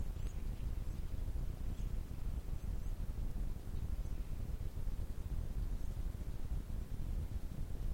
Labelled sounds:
Blue Waxbill (Uraeginthus angolensis)
- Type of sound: song
- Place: Cresta Lodge Harare, Zimbabwe
- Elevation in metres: 1500
- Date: 2014-04-13 10:00